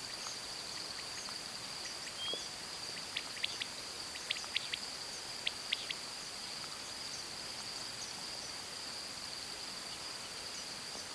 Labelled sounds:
Common Quail (Coturnix coturnix)
- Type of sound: song